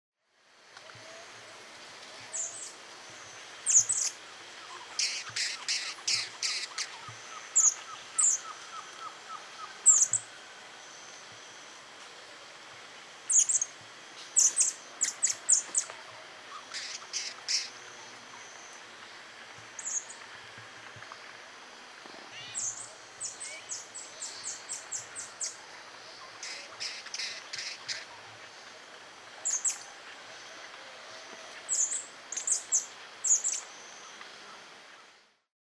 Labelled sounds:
Glittering-throated Emerald (Chionomesa fimbriata)